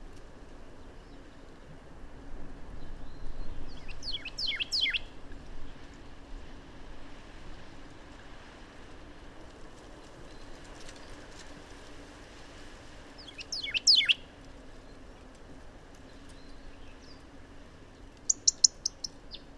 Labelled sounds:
Pyrrhuloxia (Cardinalis sinuatus)